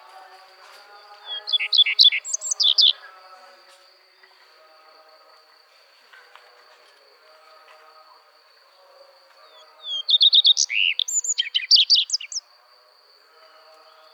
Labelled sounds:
Common Redstart (Phoenicurus phoenicurus)
- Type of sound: song
- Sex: male
- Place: Gerfalco, Grosseto, Tuscany, Italy
- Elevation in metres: 750
- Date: 2013-06-02 17:00